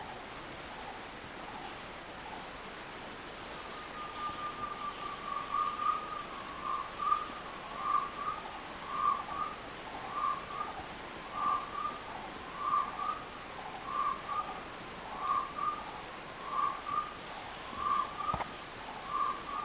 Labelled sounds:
Green-legged Partridge (Tropicoperdix chloropus)
- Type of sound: song
- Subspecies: merlini
- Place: Vu Qang, Ha Tinh Province, Vietnam
- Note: Previously published on AVoCet as AV4840. Certainty: 100%. ID determined by: not specifically indicated; recordist normally sees birds recorded and indicates if any question; similar to XC 35886 from Vietnam. GPS: Threatened Birds of Asia. Recorded 08-12 Jun 1994